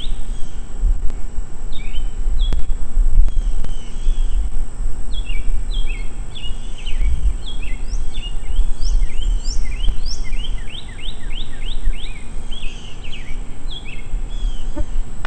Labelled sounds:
Northern Cardinal (Cardinalis cardinalis)
- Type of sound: song